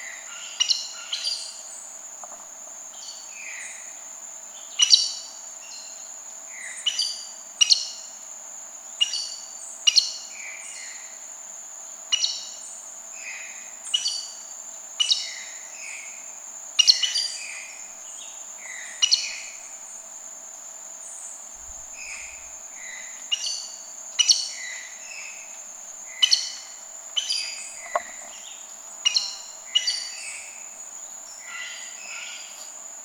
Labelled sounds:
Black-necked Aracari (Pteroglossus aracari)
- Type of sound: call